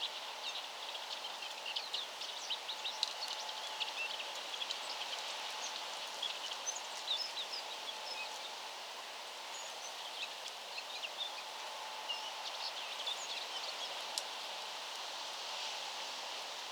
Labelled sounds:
Willow Warbler (Phylloscopus trochilus)
- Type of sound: song